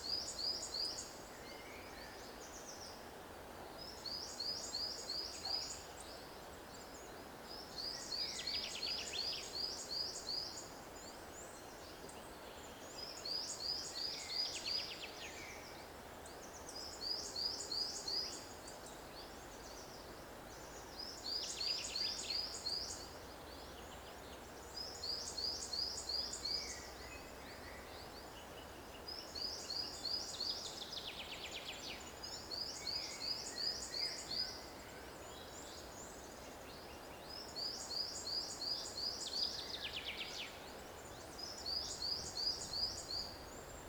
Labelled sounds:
Coal Tit (Periparus ater)
- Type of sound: song